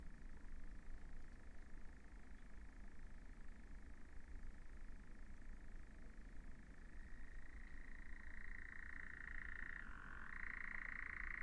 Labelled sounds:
European Nightjar (Caprimulgus europaeus)
- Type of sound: flight call, song
- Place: Bernissart, Hainaut, Wallonie, Belgium
- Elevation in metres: 20
- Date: 2020-06-26 23:00
- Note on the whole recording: Two Birds in flight probably the couple. Due to fact this specie is endangered in Wallonia, to avoid disturbances, the location of the recording is not correct (this my my home, not far from the recording). For the correct location for conservation or scientific purposes, contact me in order to get the coordinates. recorded with Telinga and Mxpre3